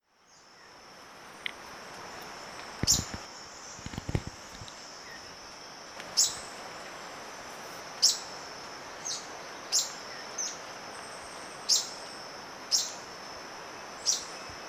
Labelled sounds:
Tawny-throated Leaftosser (Sclerurus mexicanus)
- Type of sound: call
- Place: Reserva El Copal, Cartago, Costa Rica
- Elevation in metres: 1000
- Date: 2019-07-08 07:30